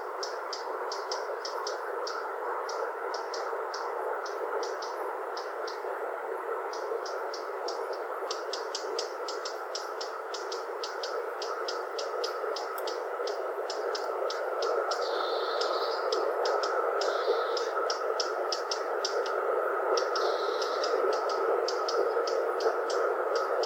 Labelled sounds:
Eurasian Blackcap (Sylvia atricapilla)
- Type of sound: alarm call